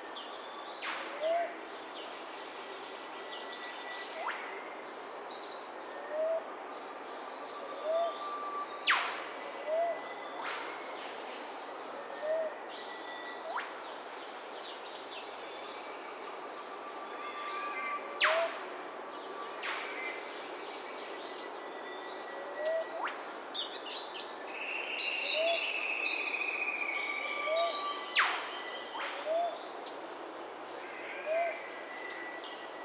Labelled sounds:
Brown Cuckoo-Dove (Macropygia phasianella)
- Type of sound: call